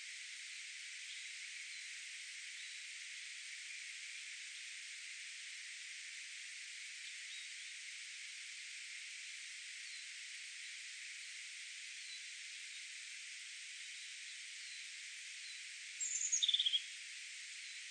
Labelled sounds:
European Crested Tit (Lophophanes cristatus)
- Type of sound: call